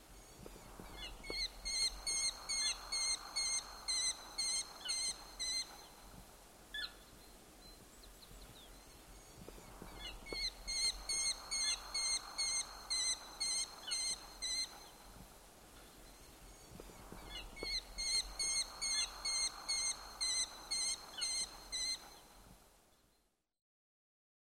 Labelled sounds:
American Kestrel (Falco sparverius)
- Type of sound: call
- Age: adult
- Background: Sora (Porzana carolina)
- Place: Cariboo H (near Canim Lake), Cariboo, British Columbia, Canada
- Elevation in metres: 800
- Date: 1985-07-07 07:00